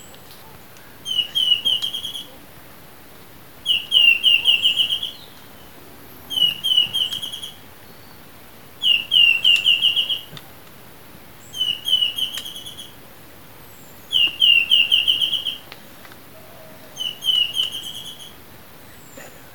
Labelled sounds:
Recurve-billed Bushbird (Clytoctantes alixii)
- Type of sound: song
- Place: RNA Hormiguero de Torcoroma, Ocaña, Norte de Santander, Colombia
- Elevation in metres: 1600
- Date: 2019-11-19 07:41